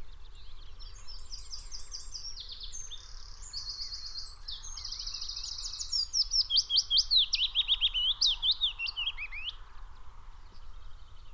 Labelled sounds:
Willow Warbler (Phylloscopus trochilus)
- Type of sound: song